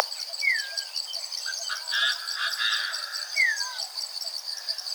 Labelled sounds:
Chinese Francolin (Francolinus pintadeanus)
- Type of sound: song
- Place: Bang Phra (near ตำบล บางพระ), อำเภอศรีราชา, ชลบุรี, Thailand
- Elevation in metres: 50
- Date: 2024-03-02 16:09